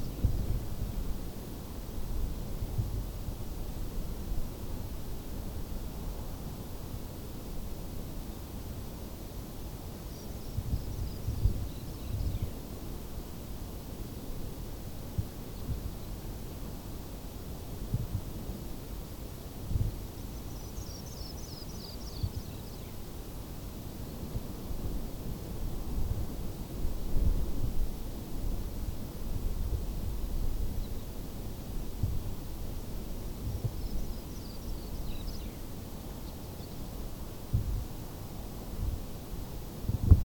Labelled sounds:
Sprague's Pipit (Anthus spragueii)
- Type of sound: song